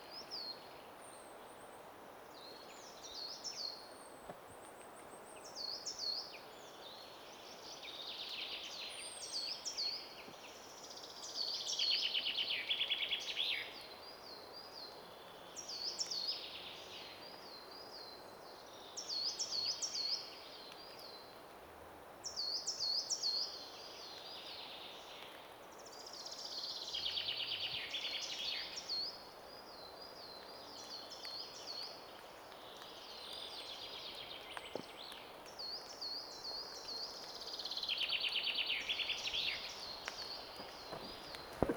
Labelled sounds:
Common Chaffinch (Fringilla coelebs)
- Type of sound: song